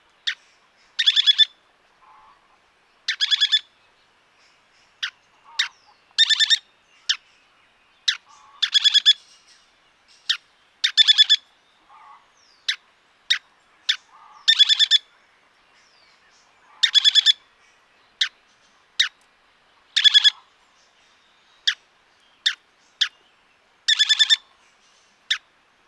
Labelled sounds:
Blackish-headed Spinetail (Synallaxis tithys)
- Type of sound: call